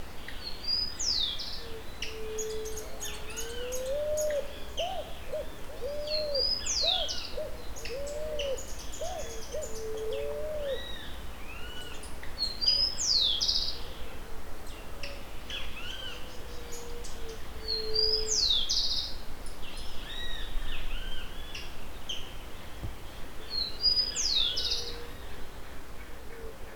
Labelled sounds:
Rufous-collared Sparrow (Zonotrichia capensis)
- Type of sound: song
- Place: Victoria, Entre Ríos, Argentina
- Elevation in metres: 10
- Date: 2022-10-16 10:31
- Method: in the hand
- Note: Cantando en un bosque de Tessaria integrifolia y ejemplares aislados de Salix humboltiana. Singing in a forest of Tessaria integrifolia and isolated specimens of Salix humboltiana